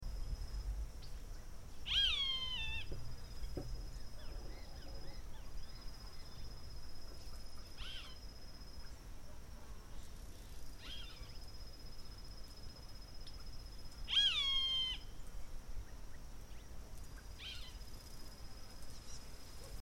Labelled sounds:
Roadside Hawk (Rupornis magnirostris)
- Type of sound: aberrant, song
- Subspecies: pucherani
- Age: adult
- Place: Colón, Departamento Colón, Entre Ríos, Argentina
- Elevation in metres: 10
- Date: 2020-03-29 09:00